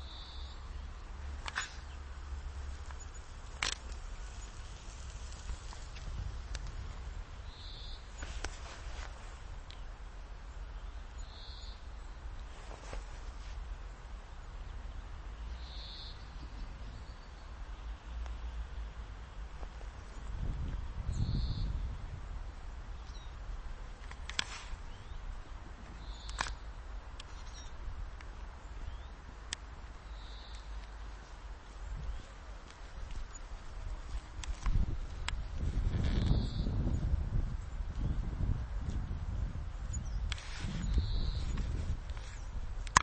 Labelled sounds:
European Greenfinch (Chloris chloris)
- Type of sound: song